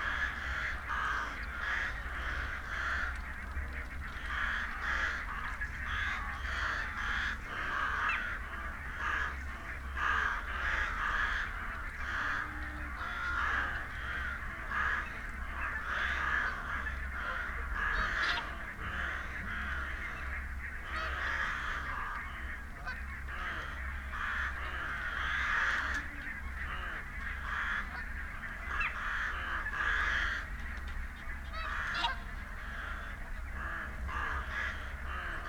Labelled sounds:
Rook (Corvus frugilegus)